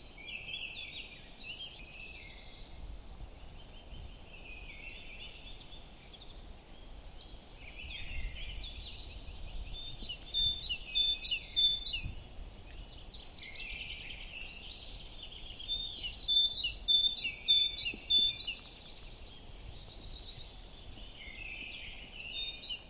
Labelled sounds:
Great Tit (Parus major)
- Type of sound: song